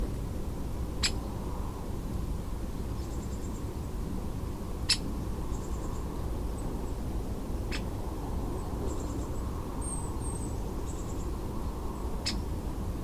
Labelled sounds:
Great Spotted Woodpecker (Dendrocopos major)
- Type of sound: call
- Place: Wetland (near Asten), Asten, Noord-Brabant, Netherlands
- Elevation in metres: 30
- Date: 2021-08-25 07:34